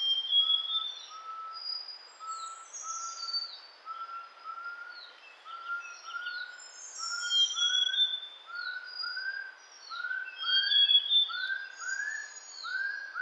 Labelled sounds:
Rufous-throated Partridge (Arborophila rufogularis)
- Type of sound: song